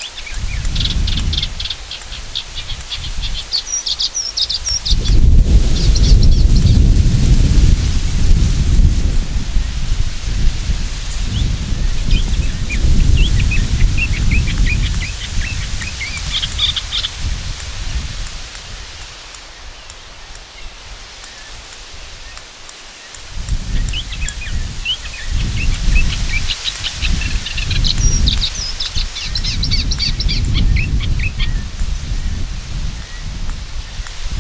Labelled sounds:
African Reed Warbler (Acrocephalus baeticatus)
- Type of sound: call